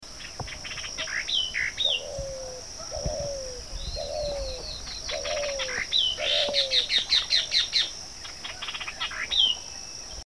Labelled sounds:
Marsh Babbler (Pellorneum palustre)
- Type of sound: call
- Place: Dibru-Saikhowa National Park, Assam, India
- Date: 1998-01-03
- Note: calling in response to playback